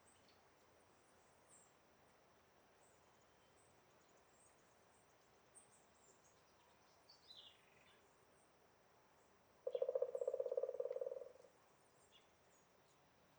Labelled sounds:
Lineated Woodpecker (Dryocopus lineatus)
- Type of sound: drumming